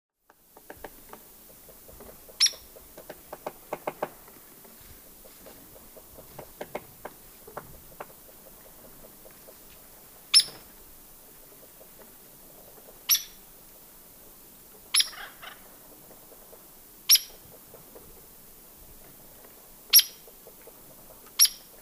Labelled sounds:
Hairy Woodpecker (Leuconotopicus villosus)
- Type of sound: call
- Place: Big Laguna Lake, Cleveland National Forest (near Mount Laguna), San Diego County, California, United States
- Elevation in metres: 1600
- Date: 2018-11-17 08:49
- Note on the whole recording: foreground tapping is the Hairy Woodpecker